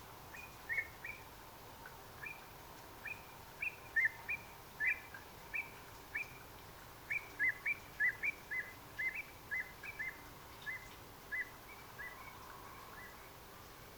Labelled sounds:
Pied Avocet (Recurvirostra avosetta)
- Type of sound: nocturnal flight call
- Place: Minnertsga, Waadhoeke, Friesland, Netherlands
- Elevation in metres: 0
- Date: 2021-06-19 00:00